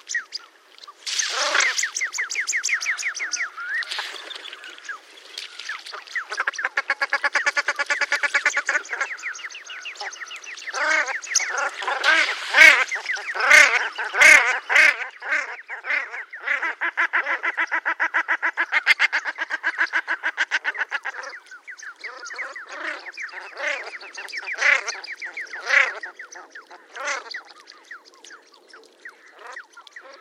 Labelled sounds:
Common Shelduck (Tadorna tadorna)